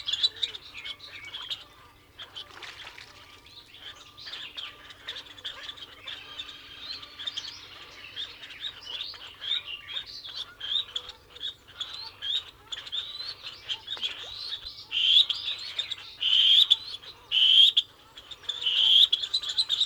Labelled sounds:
Black-necked Grebe (Podiceps nigricollis)
- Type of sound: call